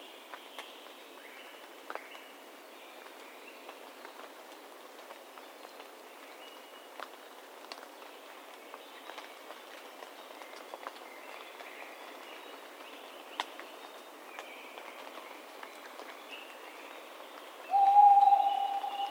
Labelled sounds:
Tawny Owl (Strix aluco)
- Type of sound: song